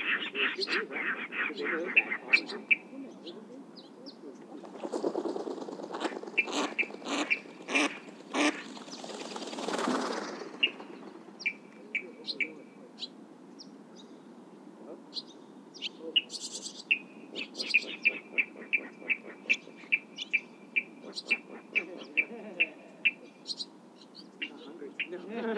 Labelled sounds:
Virginia Rail (Rallus limicola)